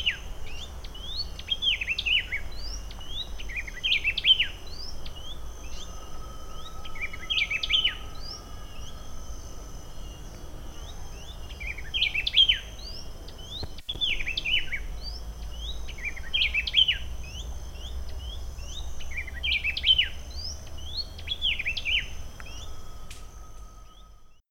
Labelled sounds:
Russet-capped Tesia (Tesia everetti)
- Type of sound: song